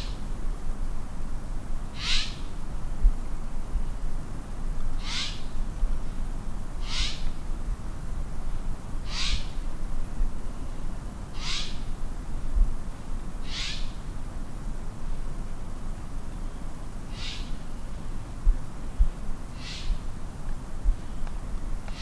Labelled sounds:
Black-collared Jay (Cyanolyca armillata)
- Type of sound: call